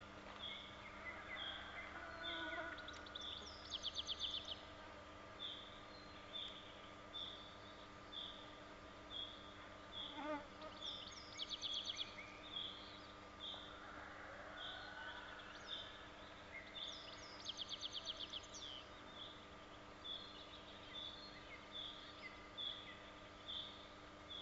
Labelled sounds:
European Goldfinch (Carduelis carduelis)
- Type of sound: call, song
- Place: Urzhumka, Zvenigovsky District, Mari El Republic, Russian Federation
- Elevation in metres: 60
- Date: 2013-06-01 07:00